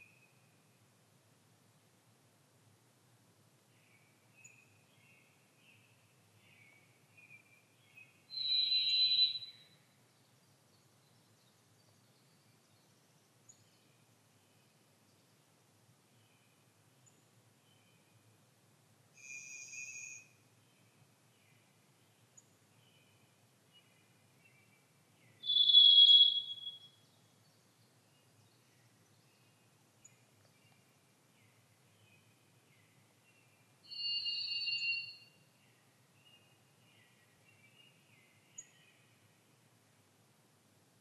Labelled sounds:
Varied Thrush (Ixoreus naevius)
- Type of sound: song